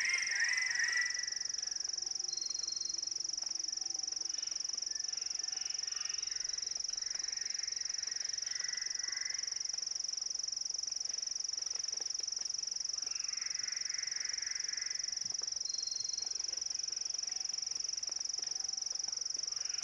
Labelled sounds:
Standardwing (Semioptera wallacii)
- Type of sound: song